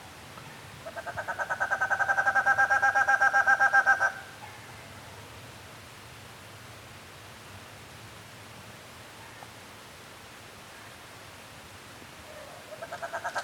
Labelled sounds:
Long-tufted Screech Owl (Megascops sanctaecatarinae)
- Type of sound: song